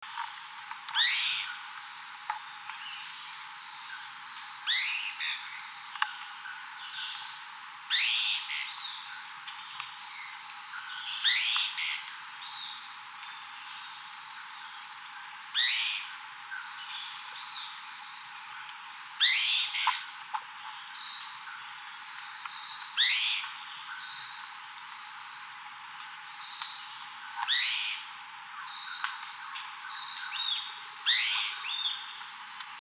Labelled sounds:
Lesser Kiskadee (Philohydor lictor)
- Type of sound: song
- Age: adult
- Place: Conceição da Barra, Espírito Santo, Brazil
- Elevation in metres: 60
- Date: 2020-09-20 06:30
- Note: FCF 02898